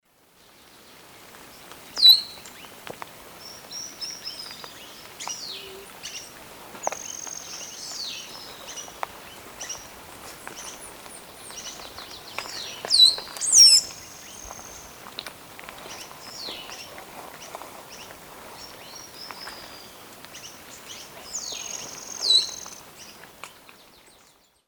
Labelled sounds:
Black-cowled Saltator (Saltator nigriceps)
- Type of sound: call, song, call or song
- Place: Loja: Bosque de Hanne, 2 km WSW Utuana, Ecuador
- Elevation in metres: 2500